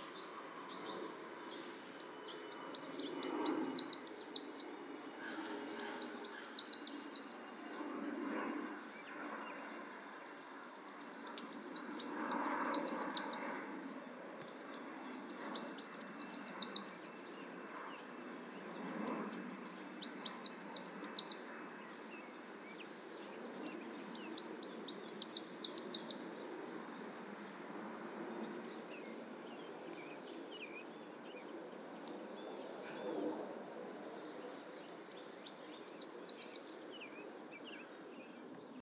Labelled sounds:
Tennessee Warbler (Leiothlypis peregrina)
- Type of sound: song